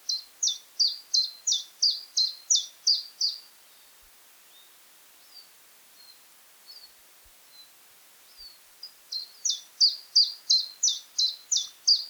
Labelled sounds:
Common Chiffchaff (Phylloscopus collybita)
- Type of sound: call